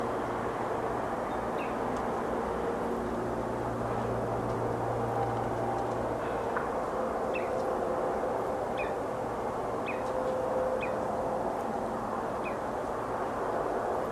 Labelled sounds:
Eurasian Dotterel (Charadrius morinellus)
- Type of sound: flight call, nocturnal flight call
- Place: Saint-Rambert-d'Albon, Drôme, Auvergne-Rhône-Alpes, France
- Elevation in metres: 160
- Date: 2022-09-09 01:30